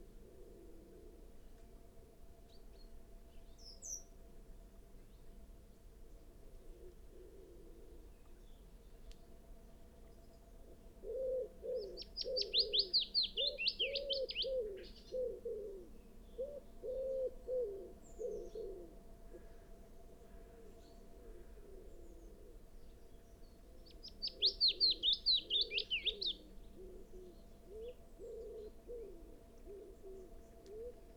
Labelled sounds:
Willow Warbler (Phylloscopus trochilus)
- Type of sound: song